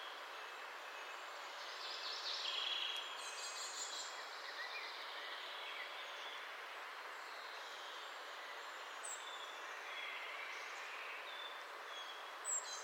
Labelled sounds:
Red-breasted Flycatcher (Ficedula parva)
- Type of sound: song